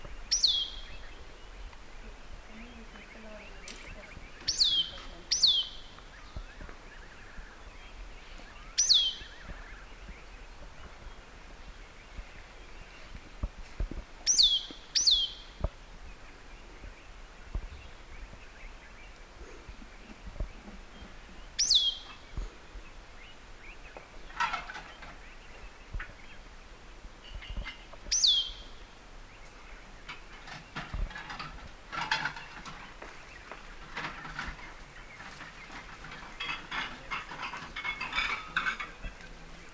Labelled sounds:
Kurrichane Thrush (Turdus libonyana)
- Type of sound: call
- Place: Kruger NP, South Africa
- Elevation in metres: 280
- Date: 2014-04-10 05:00